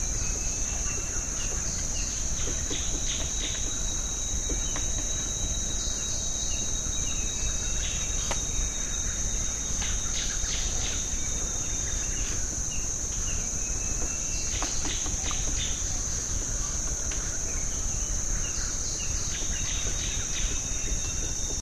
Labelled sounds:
Yellow-crested Woodpecker (Chloropicus xantholophus)